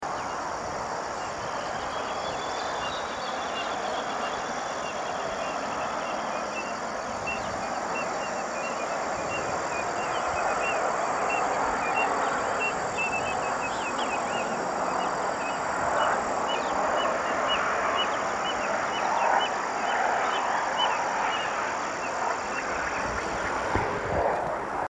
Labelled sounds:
Spotted Nothura (Nothura maculosa)
- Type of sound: call
- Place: Bagé, State of Rio Grande do Sul, Brazil
- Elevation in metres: 240
- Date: 2019-11-23 16:00